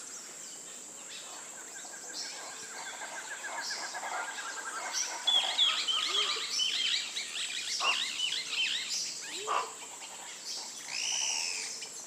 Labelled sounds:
Colombian Chachalaca (Ortalis columbiana)
- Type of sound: song